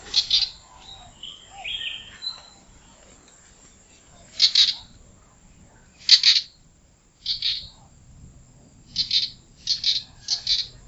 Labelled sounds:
Willie Wagtail (Rhipidura leucophrys)
- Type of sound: alarm call
- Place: Madang, Madang, Madang Province, Papua New Guinea
- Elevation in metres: 10
- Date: 2013-08-03 10:00
- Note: Willie Wagtail has a distinctive scolding call that is used in various circumstances. In this recording, a presumed mother bird was attempting to drive humans away from her young. Two immature birds -- already capable of flight -- were in the vicinity and at this particular location over the previous week two young birds had been noted. This particular recordist was at one point, seriously harassed by a Willie Wagtail flying to within 1.5 m of my head while making this distinctive scolding sound. I have observed Willie Wagtail attacking very large dogs while making this call, or while another Willie Wagtail nearby makes the call as one is repeatedly flying on top of, and swooping down to peck at, the dog. It's interesting that a bird as small as this would be so aggressive toward larger animals